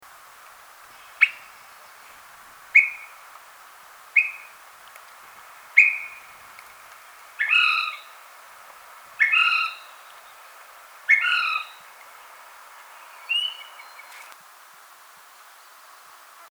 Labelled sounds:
Swainson's Thrush (Catharus ustulatus)
- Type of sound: call
- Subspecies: incanus
- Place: Denali Wilderness Within Denali National Park, Denali, Alaska (approx location), United States
- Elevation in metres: 600
- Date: 2015-05-29 13:35